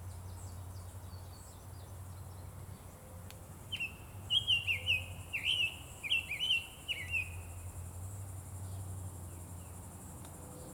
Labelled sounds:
Summer Tanager (Piranga rubra)
- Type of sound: song